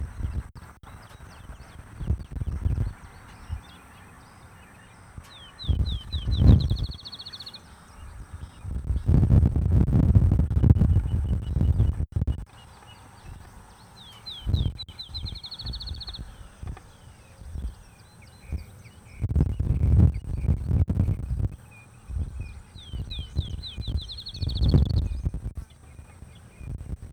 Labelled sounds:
Field Sparrow (Spizella pusilla)
- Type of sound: song
- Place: 4 (near Shongaloo), Webster Parish, Louisiana, United States
- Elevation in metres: 70
- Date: 2013-07-03 09:50
- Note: Breeding. Territ. Same as XC215802 Longest cut, wind noise